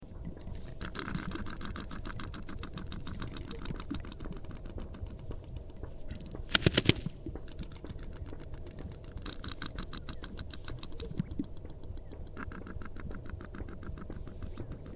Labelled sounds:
Sage Grouse (Centrocercus urophasianus)
- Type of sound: tail rattle
- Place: Coalmont, Jackson Co., Colorado, United States
- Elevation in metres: 2400
- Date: 2011-05-02 05:10
- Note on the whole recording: Tail rattle from two males facing off